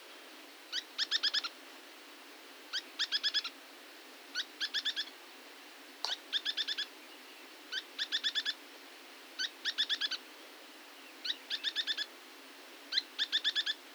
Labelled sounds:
Spix's Spinetail (Synallaxis spixi)
- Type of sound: song